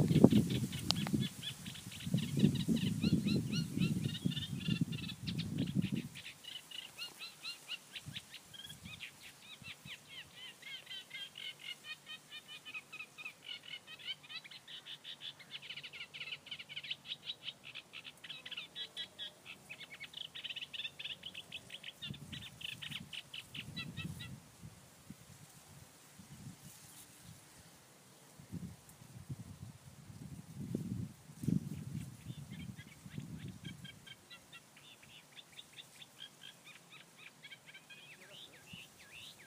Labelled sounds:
Eurasian Reed Warbler (Acrocephalus scirpaceus)
- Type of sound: song